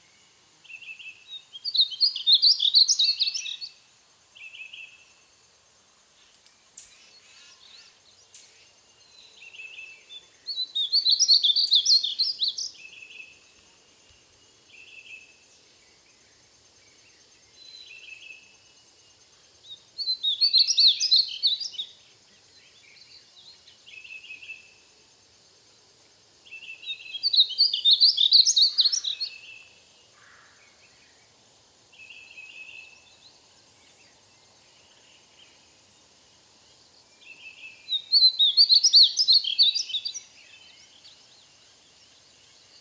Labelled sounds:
Painted Bunting (Passerina ciris)
- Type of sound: song